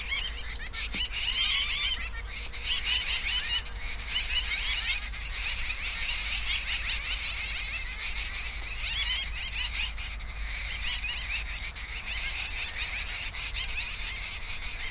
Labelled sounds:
Large Grey Babbler (Argya malcolmi)
- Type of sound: alarm call
- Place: ICRISAT, Telangana, India
- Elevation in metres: 550
- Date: 2019-07-19 09:00
- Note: Flock mobbing an Indian Eagle-Owl